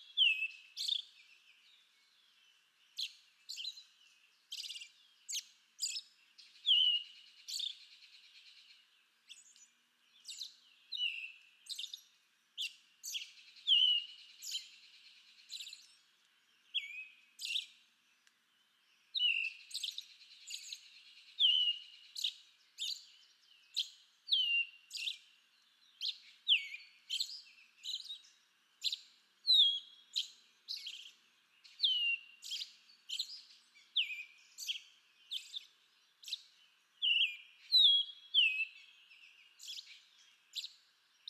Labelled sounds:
American Robin (Turdus migratorius)
- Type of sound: song